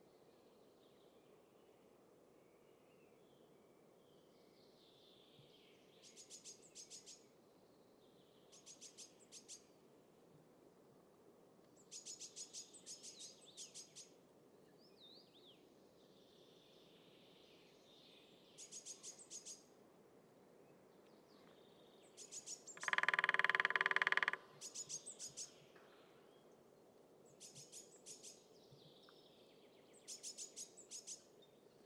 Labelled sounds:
Lesser Spotted Woodpecker (Dryobates minor)
- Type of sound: drumming